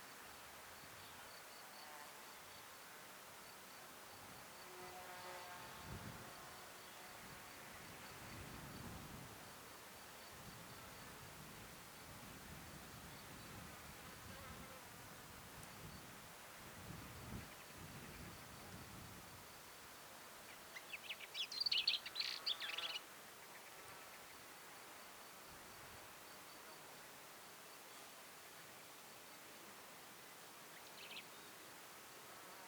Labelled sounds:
Lesser Whitethroat (Curruca curruca)
- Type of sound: song